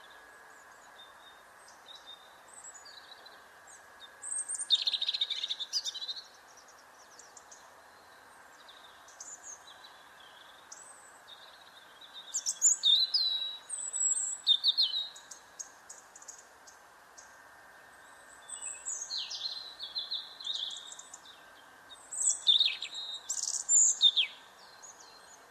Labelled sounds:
European Robin (Erithacus rubecula)